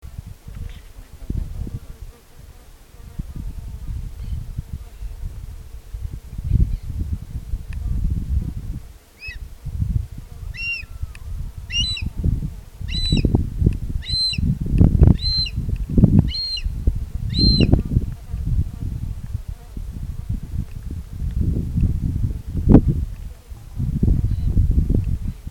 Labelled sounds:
Black-chested Buzzard-Eagle (Geranoaetus melanoleucus)
- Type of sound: call
- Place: Lavras, Minas Gerais, Brazil
- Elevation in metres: 1100
- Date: 2014-04-18 12:13